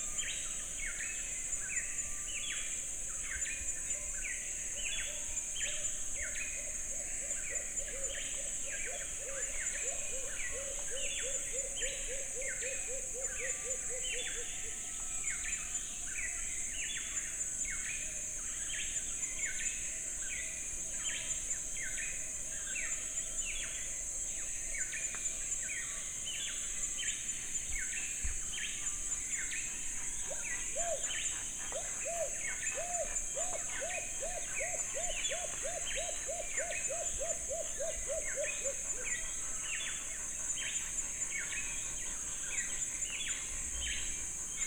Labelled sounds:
Palau Fruit Dove (Ptilinopus pelewensis)
- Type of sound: song